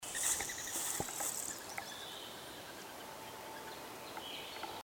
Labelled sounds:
Mourning Dove (Zenaida macroura)
- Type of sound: flying
- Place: Cranberry Lake Park, Oakland County, Michigan, United States
- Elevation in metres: 300
- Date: 2016-05-12 09:00